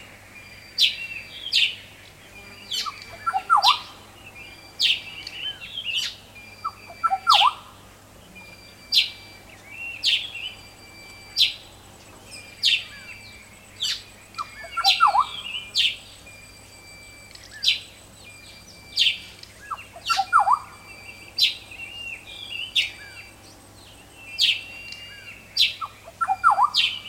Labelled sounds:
Black-headed Oriole (Oriolus larvatus)
- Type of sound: song